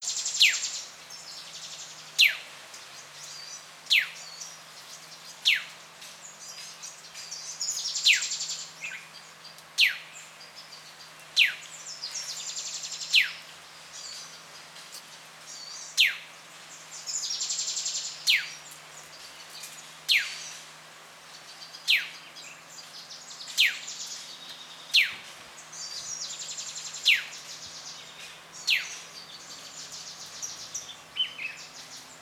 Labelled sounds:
Black-backed Puffback (Dryoscopus cubla)
- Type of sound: call
- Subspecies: nairobiensis
- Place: Near Kabete Springs, Lower Kabete, Nairobi County, Kenya
- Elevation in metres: 1800
- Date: 2022-12-20 09:35
- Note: In tree in wooded garden on edge of remnant forest. Recording amplified and high pass filter applied to reduce background noise using Audacity